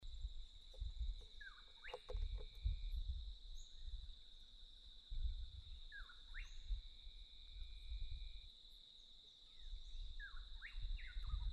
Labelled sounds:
Rosy Thrush-tanager (Rhodinocichla rosea)
- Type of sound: song
- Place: Caparrapí, Caparrapí, Cundinamarca, Colombia
- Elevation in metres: 1500
- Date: 2017-04-15 06:20